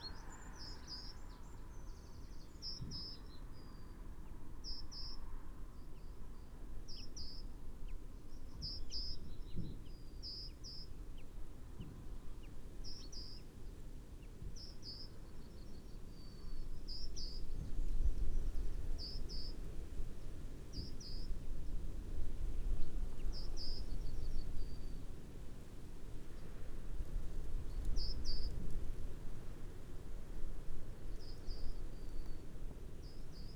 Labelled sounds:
Great Tit (Parus major)
- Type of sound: call, wing beats
- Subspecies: newtoni
- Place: Ryedale District (near Helperthorpe), North Yorkshire, England, United Kingdom
- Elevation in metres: 80
- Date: 2023-02-25 06:20